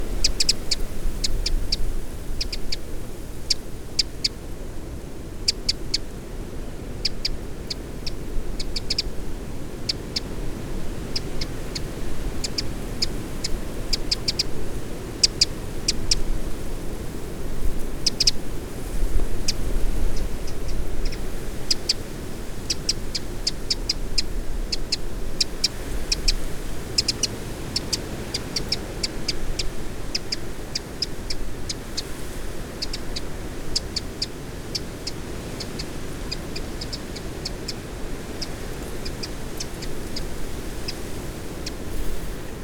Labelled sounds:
Eurasian Wren (Troglodytes troglodytes)
- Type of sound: call
- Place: Ryedale District (near Helperthorpe), North Yorkshire, England, United Kingdom
- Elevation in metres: 80
- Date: 2017-10-17 09:23